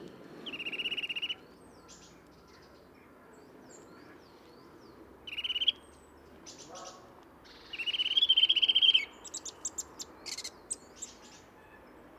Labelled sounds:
Eurasian Nuthatch (Sitta europaea)
- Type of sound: song
- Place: Bolam, Northumberland, England, United Kingdom
- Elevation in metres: 130
- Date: 2000-12-31 09:00